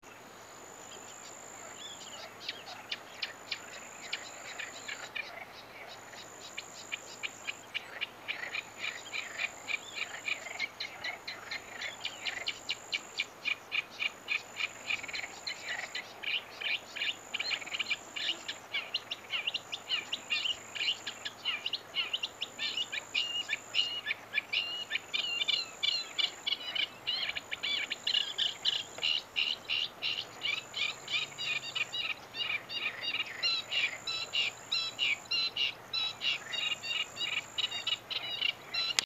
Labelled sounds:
Eurasian Reed Warbler (Acrocephalus scirpaceus)
- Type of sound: song
- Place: Aran Asfalt, Tanjaro River, Sulaymaniyah, Iraq
- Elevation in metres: 550
- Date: 2017-06-16 08:00